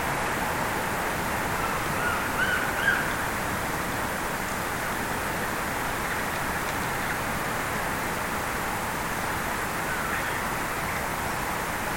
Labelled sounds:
Siberian Jay (Perisoreus infaustus)
- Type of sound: alarm call, call, song
- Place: Alsberget, Vilhelmina, Västerbotten, Sweden
- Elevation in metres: 700
- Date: 2019-04-02 06:44
- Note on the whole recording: The call at the beginning of the recording is similar to the autumn call of Glaucidium passerinum, like XC431973, but it's not identical. I think it's Perisoreus infaustus as that's heard immediately following the initial call. Silence until 02:43 when more Perisoreus infaustus are heard. The final call at 03:30 sounds quite a bit like Garrulus glandarius. It would be good to hear what others think is heard in the recording. Is it all Perisoreus infaustus? Can some of the calls be mimicry? Perisoreus infaustus was visually identified at the site, while neither Glaucidium passerinum nor Garrulus glandarius were observed in a five day visit, but that's no guarantee they aren't in the area. *Manually calculated